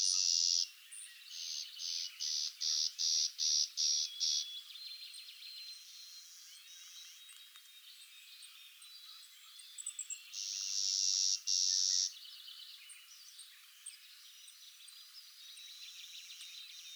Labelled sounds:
Clay-colored Sparrow (Spizella pallida)
- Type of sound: song